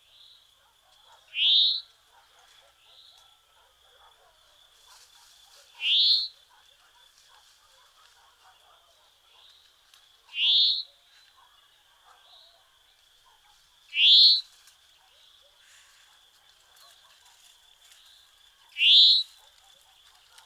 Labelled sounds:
Spotted Towhee (Pipilo maculatus)
- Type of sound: call